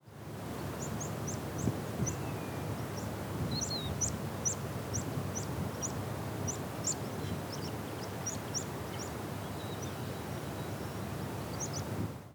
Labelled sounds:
Meadow Pipit (Anthus pratensis)
- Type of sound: flight call
- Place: Salinas da Ribeira do Almargem, Tavira, Faro, Portugal
- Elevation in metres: 0
- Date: 2021-10-28 09:13